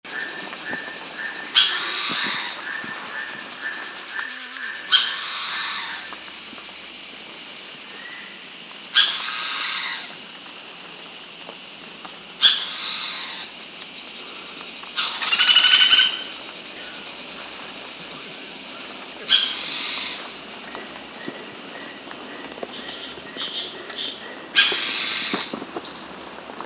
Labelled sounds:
Whitehead's Broadbill (Calyptomena whiteheadi)
- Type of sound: call, song
- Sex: male
- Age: adult
- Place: Kinabalu - Silau Silau shelter, Malaysia
- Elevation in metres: 1700
- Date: 2023-08-10 18:15